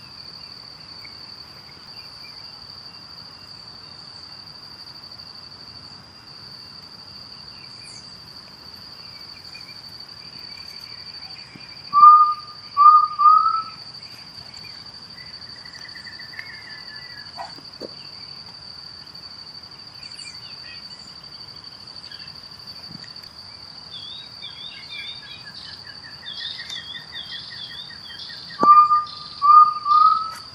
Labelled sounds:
Undulated Tinamou (Crypturellus undulatus)
- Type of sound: song